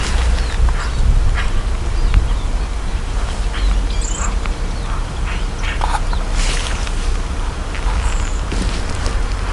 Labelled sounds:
Eurasian Nuthatch (Sitta europaea)
- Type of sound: aberrant, call
- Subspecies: caesia
- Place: Tifanet. Fabryka ruchu. Bułka A. (near Kęty), Powiat oświęcimski, Małopolskie, Poland
- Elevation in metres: 280
- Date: 2022-01-07 12:35
- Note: Call similar to Serinus serinus